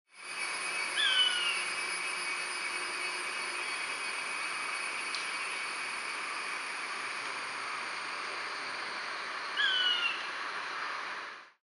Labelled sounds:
Lesser Yellownape (Picus chlorolophus)
- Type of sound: call
- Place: Neriamangalam, Ernakulam County, Kerala, India
- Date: 2017-04-10 17:30